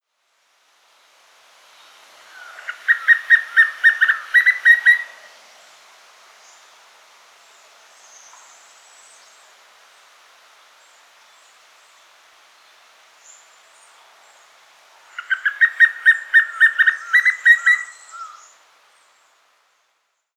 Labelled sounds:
Wing-barred Piprites (Piprites chloris)
- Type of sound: song
- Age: adult
- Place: Salto Encantado Provincial Park, Misiones, Argentina
- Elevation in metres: 460
- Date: 2013-08-17 09:00